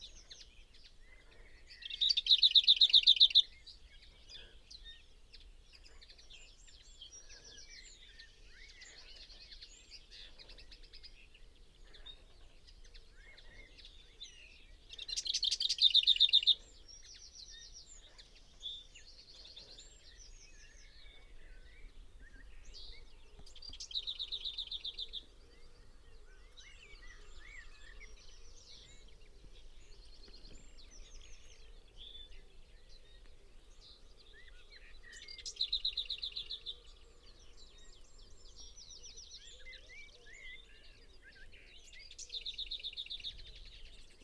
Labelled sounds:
Lesser Whitethroat (Curruca curruca)
- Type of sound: song